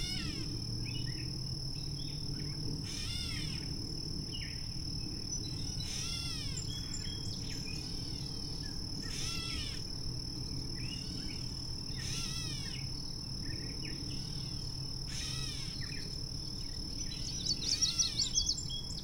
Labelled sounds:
Grey Catbird (Dumetella carolinensis)